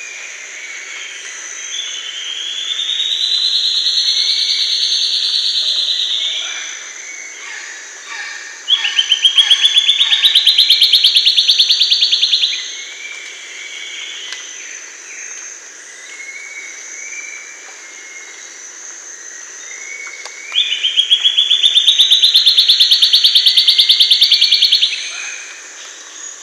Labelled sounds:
Silvered Antbird (Sclateria naevia)
- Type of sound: song